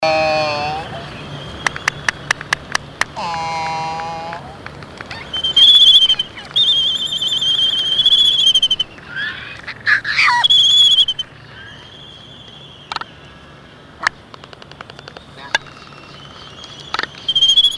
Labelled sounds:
Laysan Albatross (Phoebastria immutabilis)
- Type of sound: call, song
- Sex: female, male
- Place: Sand Island Midway Atoll, United States
- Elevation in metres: 10
- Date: 1997-12-22 15:30
- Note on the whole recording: Laysan albatross pair dancing